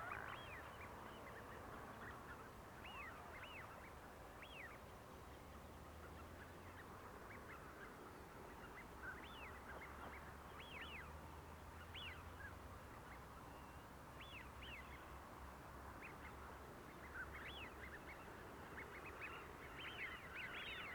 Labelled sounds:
Eurasian Wigeon (Mareca penelope)
- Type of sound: call